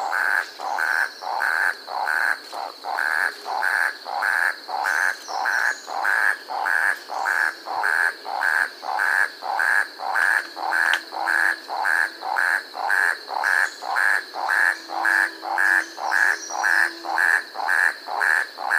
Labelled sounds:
White-striped Forest Rail (Rallicula leucospila)
- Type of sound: song